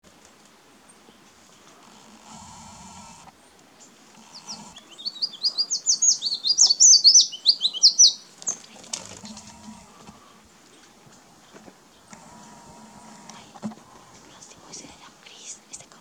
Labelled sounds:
Golden-fronted Whitestart (Myioborus ornatus)
- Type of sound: song
- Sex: male
- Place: Puerta de Rayo, Subachoque, Cundinamarca, Colombia
- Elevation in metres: 3100
- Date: 2019-04-14 11:00
- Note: The pair of birds were very stimulated to fight against the intruder